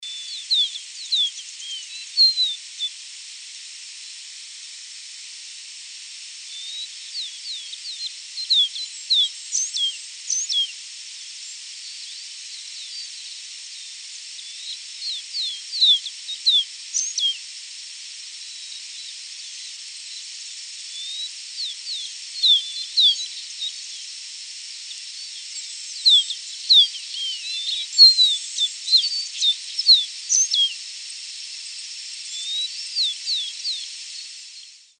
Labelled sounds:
Chestnut Seedeater (Sporophila cinnamomea)
- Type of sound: song
- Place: Soriano, Rio Negro, Uruguay
- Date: 2003-11-16